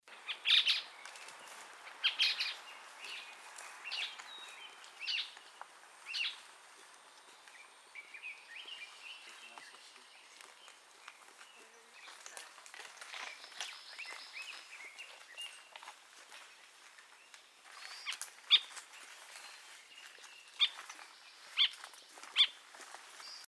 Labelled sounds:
Hawaii Elepaio (Chasiempis sandwichensis)
- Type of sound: call, song
- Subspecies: sandwichensis
- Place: North Kona (near Kailua-Kona), Hawaii County, Hawaii, United States
- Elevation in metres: 650
- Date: 2014-04-13 09:30
- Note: Response to playback by a male in understory of open dry mixed O'hia-exotic forest with mostly dead canopy trees